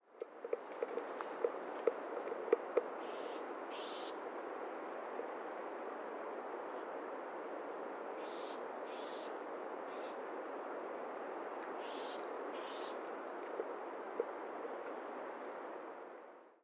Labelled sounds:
Corsican Nuthatch (Sitta whiteheadi)
- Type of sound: call
- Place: Asco, Haute-Corse, Corse, France
- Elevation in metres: 1400
- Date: 2019-01-01 13:30